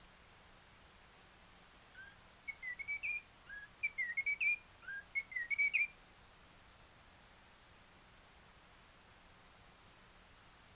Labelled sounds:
Munchique Wood Wren (Henicorhina negreti)
- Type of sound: song
- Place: Colombia Reserva Natural Cerro El Ingles, Valle del Cauca, Colombia
- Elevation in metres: 2100
- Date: 2011-03-14 07:35